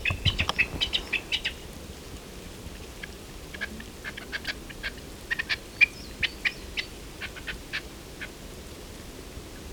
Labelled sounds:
Rock Partridge (Alectoris graeca)
- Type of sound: call
- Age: adult
- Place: Arrondissement de Gap (near Chorges), Hautes-Alpes, Provence-Alpes-Côte d'Azur, France
- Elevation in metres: 1800
- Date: 2023-03-28 10:30